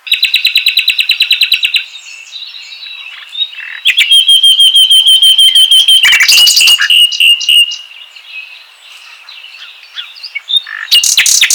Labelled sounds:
Common Nightingale (Luscinia megarhynchos)
- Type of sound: song